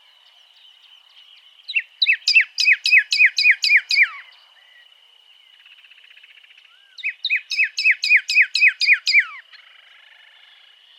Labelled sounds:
Pyrrhuloxia (Cardinalis sinuatus)
- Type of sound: song